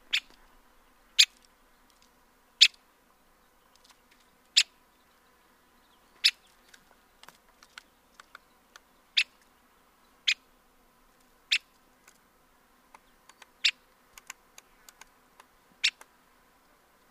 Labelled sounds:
White-winged Woodpecker (Dendrocopos leucopterus)
- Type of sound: call